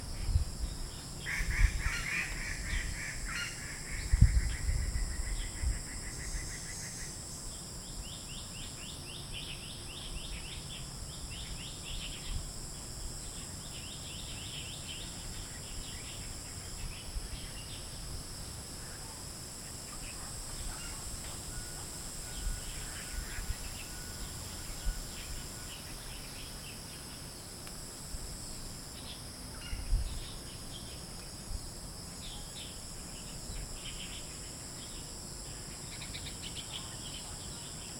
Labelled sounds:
Grey Treepie (Dendrocitta formosae)
- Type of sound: call
- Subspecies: formosae
- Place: Taiwan, Nantou County, Taiwan Province
- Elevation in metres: 260
- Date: 2017-08-09 06:37